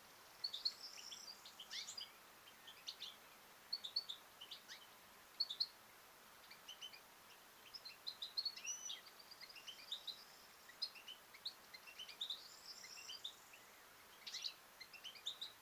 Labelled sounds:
European Goldfinch (Carduelis carduelis)